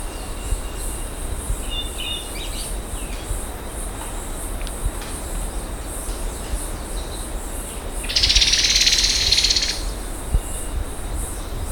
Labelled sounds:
Island Thrush (Turdus poliocephalus)
- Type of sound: alarm call, call
- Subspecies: deningeri
- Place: Kecamatan Seram Utara, Kabupaten Maluku Tengah, Maluku, Indonesia
- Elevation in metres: 1550
- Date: 2019-08-12 18:30
- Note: This site can be reached via a three hour hike from the trans-Seram highway. Bird not seen. Habitat (undisturbed montane forest) and elevation good for this species